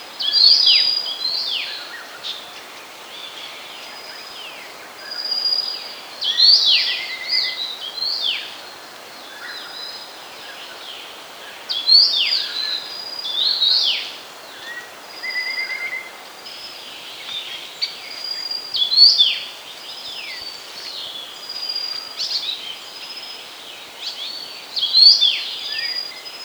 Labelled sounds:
Taiwan Yuhina (Yuhina brunneiceps)
- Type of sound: song